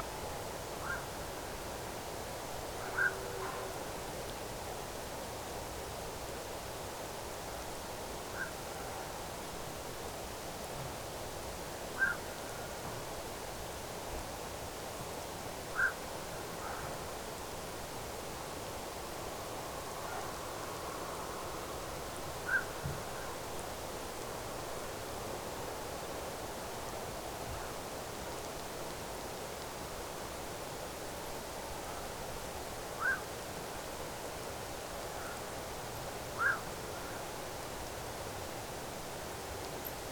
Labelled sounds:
Black-crowned Night Heron (Nycticorax nycticorax)
- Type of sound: nocturnal flight call